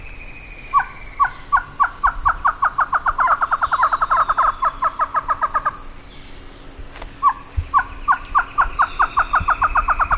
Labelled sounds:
Castelnau's Antshrike (Thamnophilus cryptoleucus)
- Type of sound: song
- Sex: female, male
- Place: Manacapuru, Amazonas, Brazil
- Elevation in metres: 20
- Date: 2016-10-23 06:00